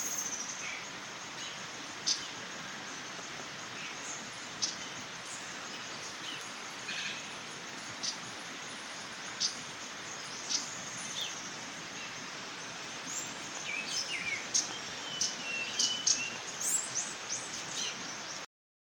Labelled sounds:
Dusky-faced Tanager (Mitrospingus cassinii)
- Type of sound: call